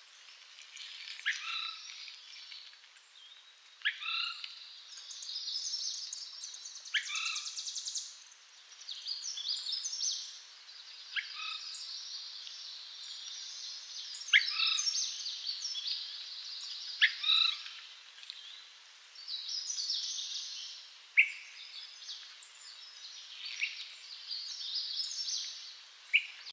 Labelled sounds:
Swainson's Thrush (Catharus ustulatus)
- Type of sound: call